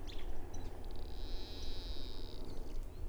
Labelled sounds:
White-tipped Plantcutter (Phytotoma rutila)
- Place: Capilla de Romero, San Javier, Córdoba, Argentina
- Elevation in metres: 550
- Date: 2022-12-18 17:00